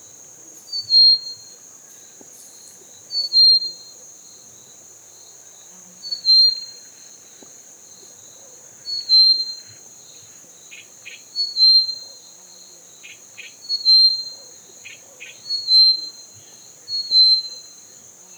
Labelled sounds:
Jameson's Wattle-eye (Platysteira jamesoni)